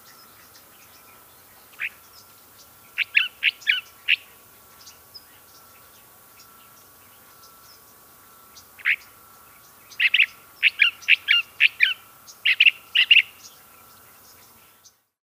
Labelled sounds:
California Thrasher (Toxostoma redivivum)